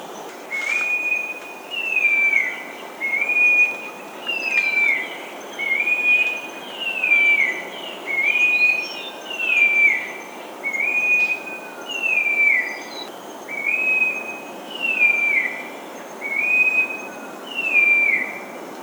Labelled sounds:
Falcated Wren-Babbler (Ptilocichla falcata)
- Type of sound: song
- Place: Puerto Princesa Subterranean NP, Sabang, Palawan, Philippines
- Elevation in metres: 20
- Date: 1985-04-03 07:20